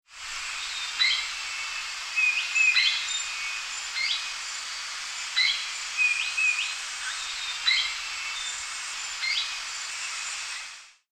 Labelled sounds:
Saffron-headed Parrot (Pyrilia pyrilia)
- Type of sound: call
- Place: RNA El Paujil, Santander, Colombia
- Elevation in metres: 310
- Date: 2011-02-02 08:30